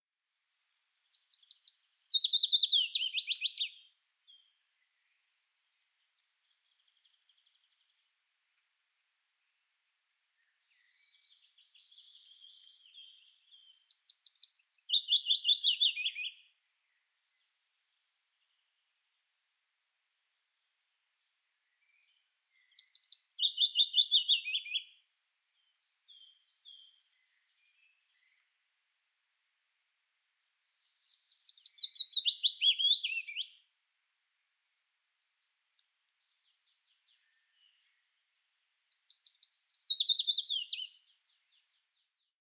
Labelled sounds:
Willow Warbler (Phylloscopus trochilus)
- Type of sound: song
- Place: Groß-Gerau (near Mörfelden-Walldorf), Darmstadt, Hessen, Germany
- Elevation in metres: 100
- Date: 2021-04-16 08:00